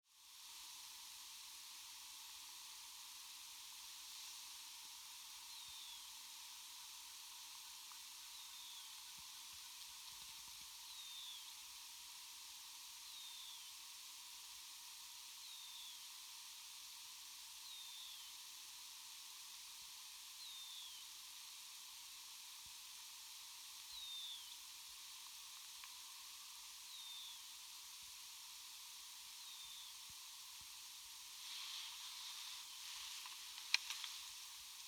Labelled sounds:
Band-winged Nightjar (Systellura longirostris)
- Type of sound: call
- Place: San José de Maipo, Cordillera, Región Metropolitana, Chile
- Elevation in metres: 1200
- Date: 2019-10-10 23:30